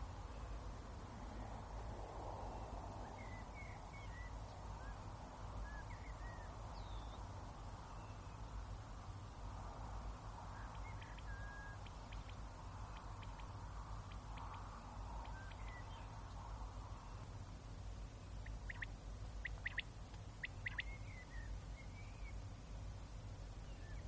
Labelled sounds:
Common Quail (Coturnix coturnix)
- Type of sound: song